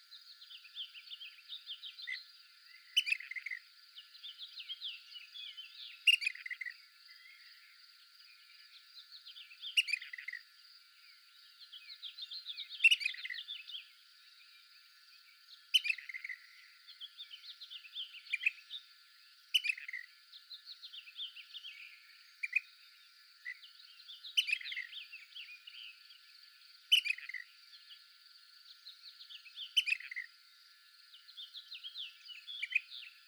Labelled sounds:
Ash-throated Flycatcher (Myiarchus cinerascens)
- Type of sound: dawn song